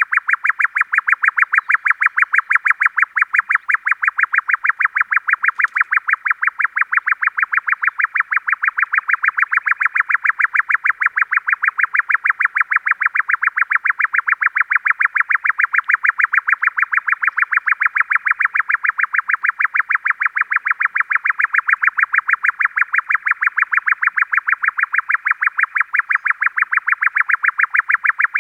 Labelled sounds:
Slender-tailed Nightjar (Caprimulgus clarus)
- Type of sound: song